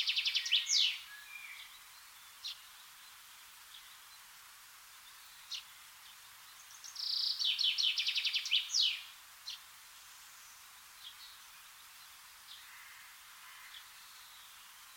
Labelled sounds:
Common Chaffinch (Fringilla coelebs)
- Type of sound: song